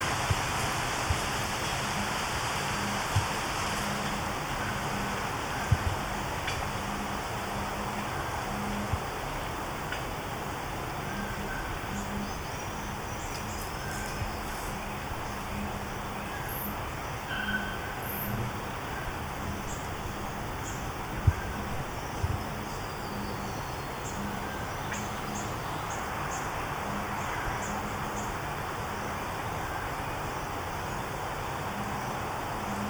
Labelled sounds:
Red-ruffed Fruitcrow (Pyroderus scutatus)
- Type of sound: call
- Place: Estação Ecológica de Bananal, Bananal, São Paulo, Brazil
- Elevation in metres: 1400
- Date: 2012-09-09 07:30